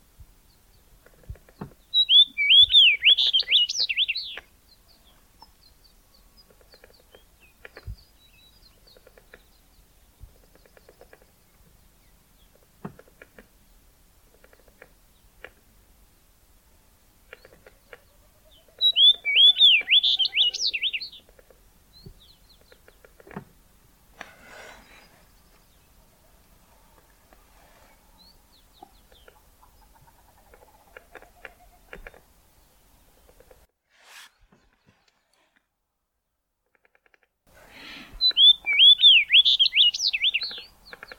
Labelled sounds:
Red Fox Sparrow (Passerella iliaca)
- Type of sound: song
- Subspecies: zaboria
- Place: Nome, Nome, Alaska, United States
- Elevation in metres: 40
- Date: 2018-05-26 08:30